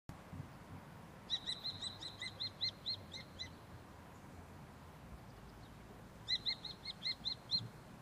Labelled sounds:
Common Kestrel (Falco tinnunculus)
- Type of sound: call
- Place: Dahme-Spreewald ( Friedersdorf), Brandenburg, Germany
- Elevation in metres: 30
- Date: 2015-07-13 05:50